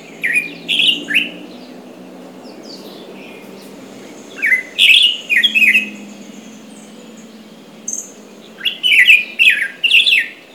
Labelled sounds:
Red-whiskered Bulbul (Pycnonotus jocosus)